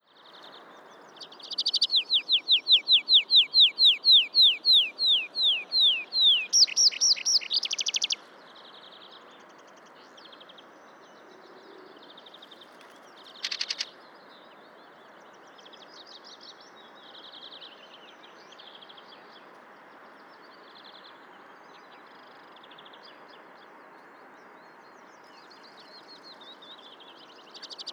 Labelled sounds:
Tree Pipit (Anthus trivialis)
- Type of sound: song
- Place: Ängsbacka, Umeå Municipality, Västerbottens län, Sweden
- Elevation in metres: 0
- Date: 2018-05-22 06:30